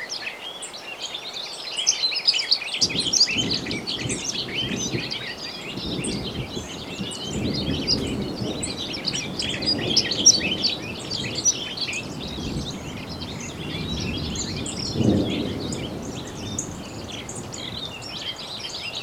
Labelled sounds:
Rustic Bunting (Emberiza rustica)
- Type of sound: song